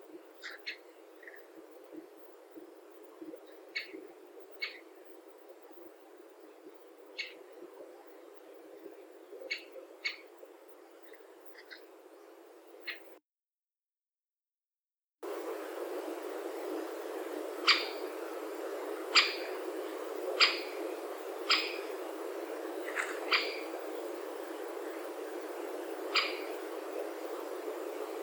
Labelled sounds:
Great Spotted Woodpecker (Dendrocopos major)
- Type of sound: alarm call